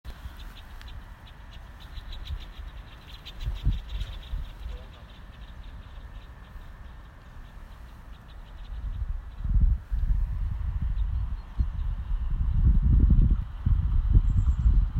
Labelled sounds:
Two-barred Crossbill (Loxia leucoptera)
- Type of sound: call
- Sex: female, male
- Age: adult
- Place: Ulleråker, Uppsala, Sweden
- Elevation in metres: 30
- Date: 2020-10-31 11:00
- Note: Five birds feeding in a larch